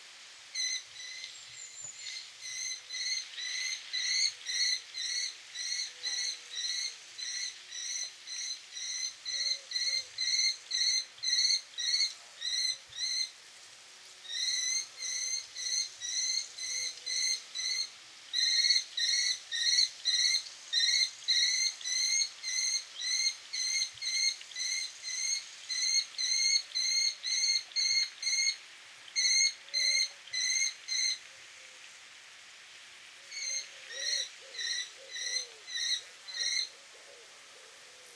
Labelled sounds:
Common Kestrel (Falco tinnunculus)
- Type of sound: call
- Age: juvenile
- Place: Chassey, Côte-d'Or, Bourgogne-Franche-Comté, France
- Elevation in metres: 320
- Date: 2023-08-07 07:30
- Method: in the hand